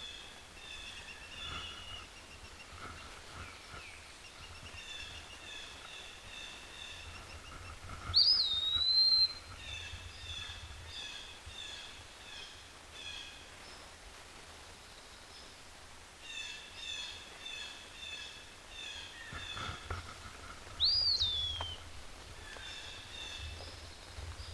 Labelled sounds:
Eastern Wood Pewee (Contopus virens)